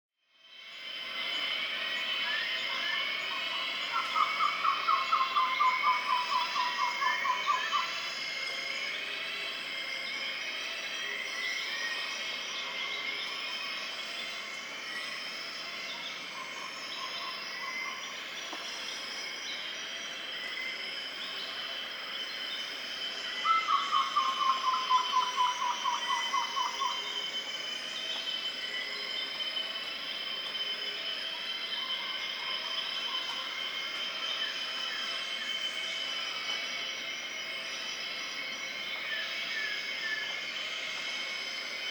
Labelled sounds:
Diard's Trogon (Harpactes diardii)
- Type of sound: song
- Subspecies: diardii
- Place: Tawau Hills Park HQ, Sabah, Malaysia
- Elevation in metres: 280
- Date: 2019-09-10 06:30